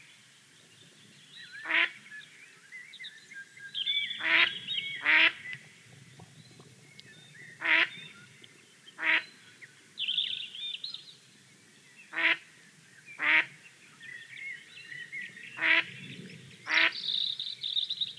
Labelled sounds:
Mallard (Anas platyrhynchos)
- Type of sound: call